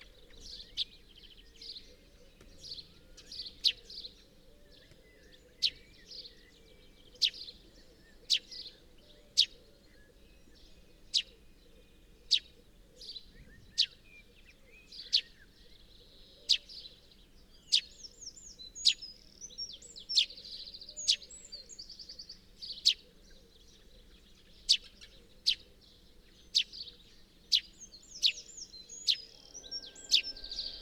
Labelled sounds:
Eurasian Tree Sparrow (Passer montanus)
- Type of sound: call